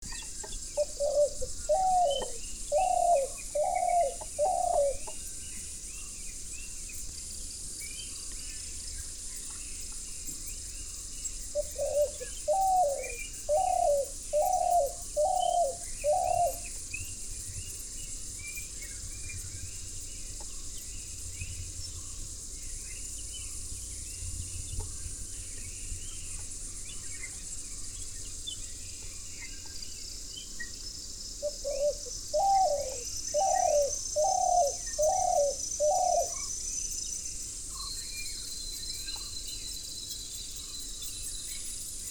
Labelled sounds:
Spotted Dove (Spilopelia chinensis)
- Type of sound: call
- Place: Bondla Wildlife Sanctuary, North Goa, Goa, India
- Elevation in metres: 320
- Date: 2010-04-30 07:00